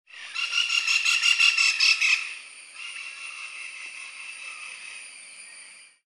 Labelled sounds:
Black-rumped Flameback (Dinopium benghalense)
- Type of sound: call
- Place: Thattekad--The Hornbill Camp, Ernakulam County, Kerala, India
- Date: 2017-04-12 6:00